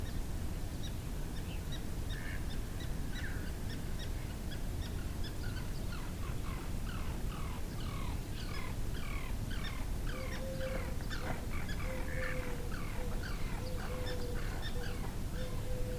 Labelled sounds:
Common Tern (Sterna hirundo)
- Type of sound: call
- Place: 's-Gravenzande, Westland, Zuid-Holland, Netherlands
- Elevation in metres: 0
- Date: 2021-06-13 08:19